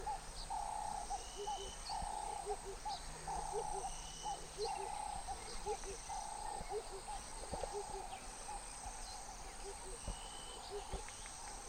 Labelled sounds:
Red-eyed Dove (Streptopelia semitorquata)
- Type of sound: song
- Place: Bruce-Miller Farm, Choma, Southern, Zambia
- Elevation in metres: 1200
- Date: 2014-01-15 12:00